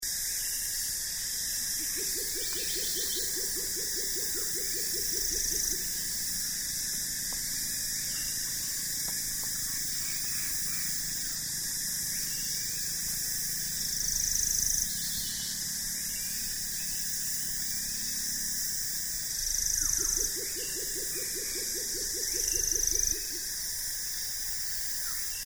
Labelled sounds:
Banggai Fruit Dove (Ptilinopus subgularis)
- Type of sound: song
- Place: north-east of Kawalu, Peleng (site 2), Indonesia
- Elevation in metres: 50
- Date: 2011-06-26 09:40
- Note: variation on the song with about 18 notes and no pause between 1st and 2nd notes which seems more common. Probably the same bird as XC95342 but several birds in this area